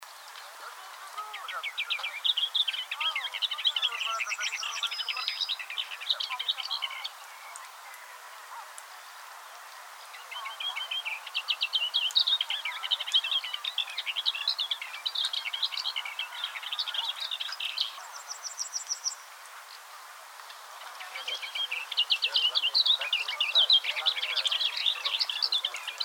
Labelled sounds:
Booted Warbler (Iduna caligata)
- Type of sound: song
- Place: Hel, Powiat pucki, Pomorskie, Poland
- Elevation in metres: 0
- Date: 2021-06-06 19:30